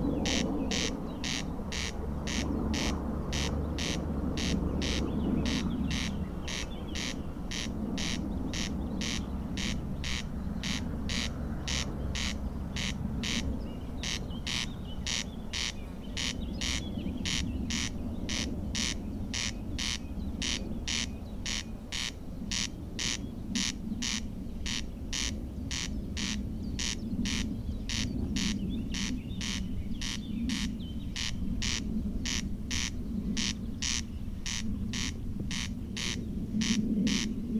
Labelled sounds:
Corn Crake (Crex crex)
- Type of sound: song